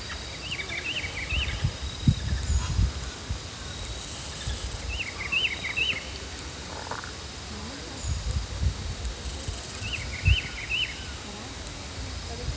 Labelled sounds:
Rufous-browed Peppershrike (Cyclarhis gujanensis)
- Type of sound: song
- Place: Fachinal, Misiónes, Argentina
- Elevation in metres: 170
- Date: 2015-08-15 11:00
- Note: Individuo oculto, estrato medio